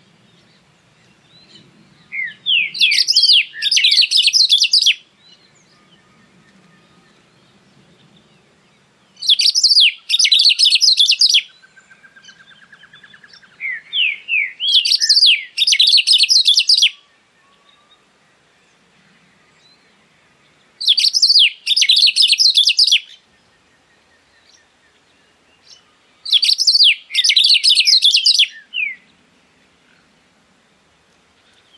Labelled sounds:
Black-throated Saltator (Saltatricula atricollis)